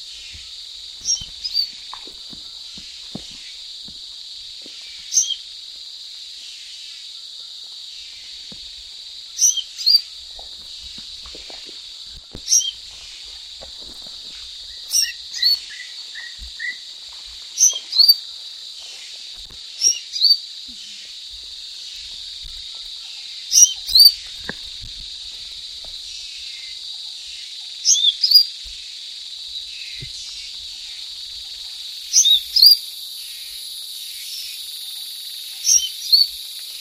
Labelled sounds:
Red-throated Sunbird (Anthreptes rhodolaemus)
- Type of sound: call